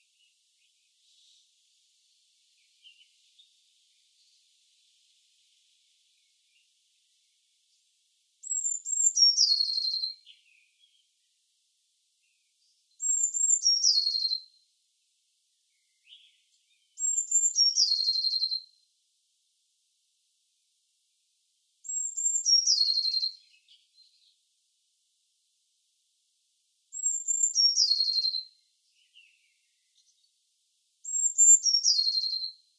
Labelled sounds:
Eurasian Blue Tit (Cyanistes caeruleus)
- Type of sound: song